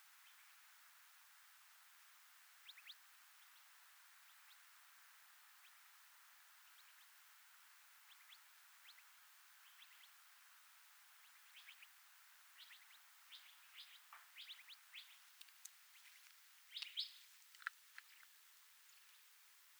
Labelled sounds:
Curve-billed Thrasher (Toxostoma curvirostre)